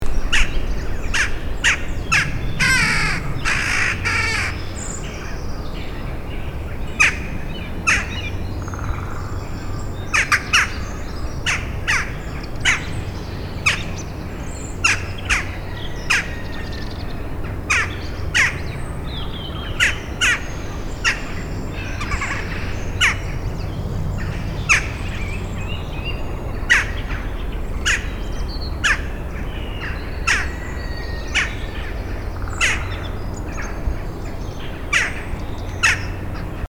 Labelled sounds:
Western Jackdaw (Coloeus monedula)
- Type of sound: call, song
- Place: Panbos, Katwijk, Zuid-Holland, Netherlands
- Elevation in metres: 0
- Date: 2009-03-16
- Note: Group of local breeding birds in old oak trees